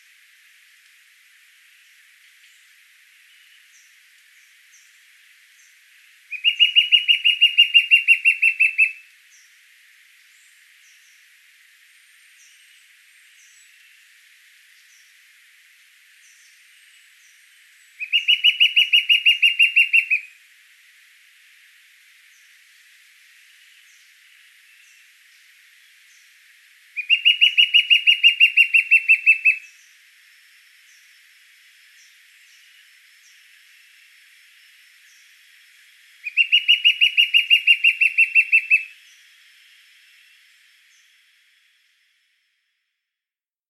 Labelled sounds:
Western Fire-eye (Pyriglena maura)
- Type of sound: song